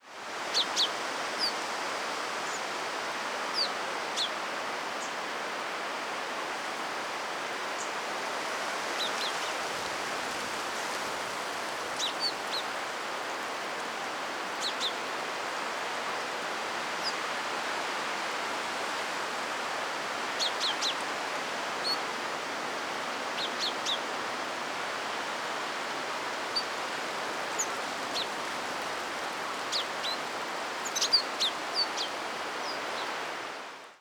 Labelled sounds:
Great Tit (Parus major)
- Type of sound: call
- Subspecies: excelsus
- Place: Centre de Camping, Ain Soltane, Ghardimaou, Gouvernorat de Jendouba, Tunisia
- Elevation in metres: 750
- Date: 2016-02-23 11:55
- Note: Various calls including "ping" call (similar to North African Chaffinch's "ping" call). High-pass filtered (1500Hz, 6dB)